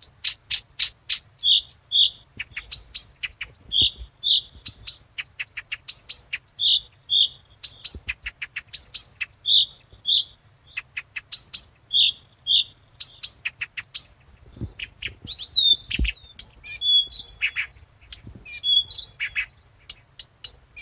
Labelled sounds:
Blyth's Reed Warbler (Acrocephalus dumetorum)